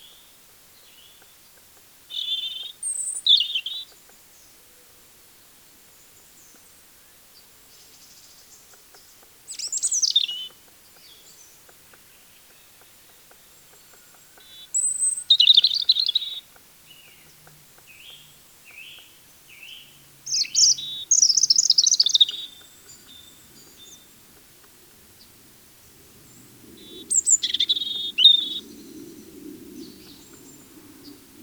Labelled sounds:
European Robin (Erithacus rubecula)
- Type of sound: song